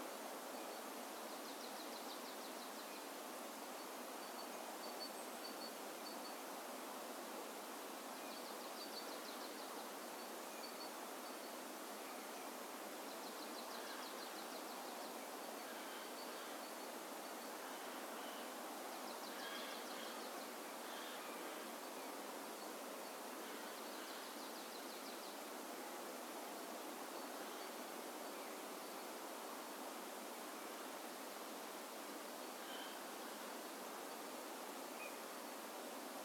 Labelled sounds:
Marsh Tit (Poecile palustris)